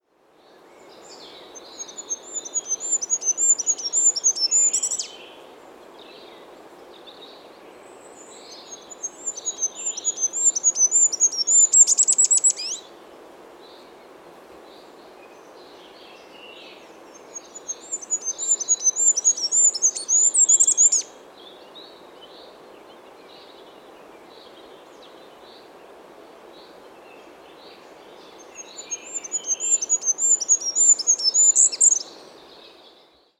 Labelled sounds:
Goldcrest (Regulus regulus)
- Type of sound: song
- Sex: male
- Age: adult
- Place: Arrondissement de Gap (near Ancelle), Hautes-Alpes, Provence-Alpes-Côte d'Azur, France
- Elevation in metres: 1600
- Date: 2023-06-06 16:00